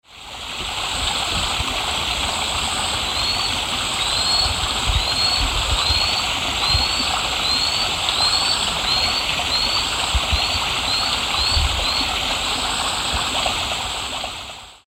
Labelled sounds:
Lanceolated Monklet (Micromonacha lanceolata)
- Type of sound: song
- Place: Esmeraldas: Humedal de Yalare, Ecuador
- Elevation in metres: 35
- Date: 1999-11-06